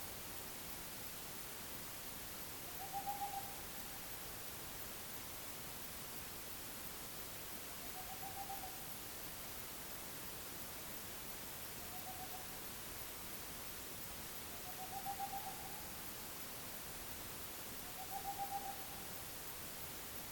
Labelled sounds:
Boreal Owl (Aegolius funereus)